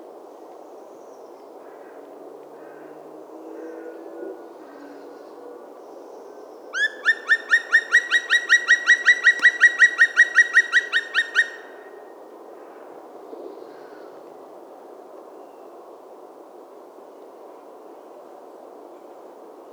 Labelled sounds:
Black Woodpecker (Dryocopus martius)